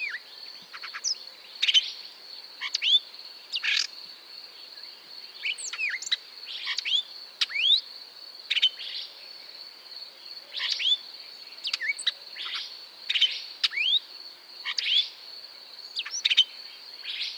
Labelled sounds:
Hooded Oriole (Icterus cucullatus)
- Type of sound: dawn song